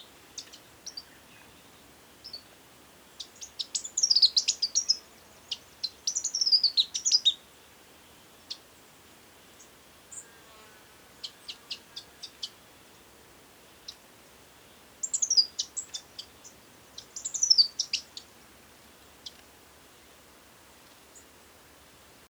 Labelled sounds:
Yellow-rumped Thornbill (Acanthiza chrysorrhoa)
- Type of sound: song